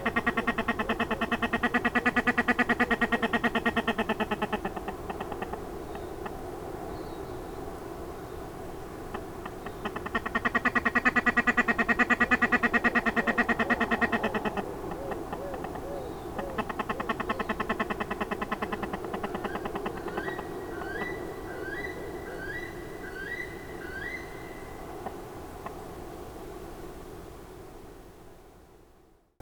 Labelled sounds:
Westland Petrel (Procellaria westlandica)
- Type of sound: song